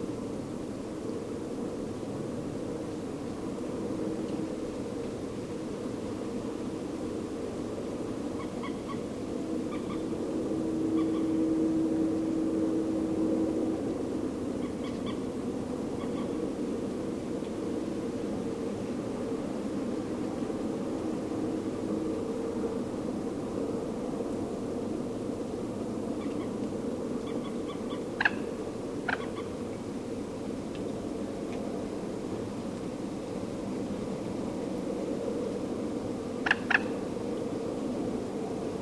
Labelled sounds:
Common Moorhen (Gallinula chloropus)